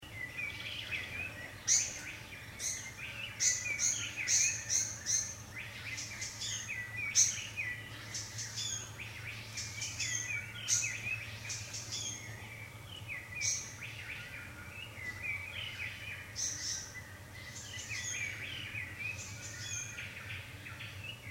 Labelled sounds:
Blue-mantled Crested Flycatcher (Trochocercus cyanomelas)
- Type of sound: call
- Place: Kurisa Moya, Tzaneen, Limpopo, South Africa
- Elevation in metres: 1500
- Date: 2019-01-16 06:00